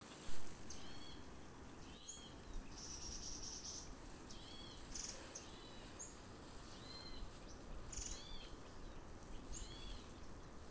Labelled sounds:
Chestnut-vented Nuthatch (Sitta nagaensis)
- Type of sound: call
- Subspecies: nagaensis
- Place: Bao Shan Shi, Yun Nan Sheng, China
- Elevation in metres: 1700
- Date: 2023-01-26 16:09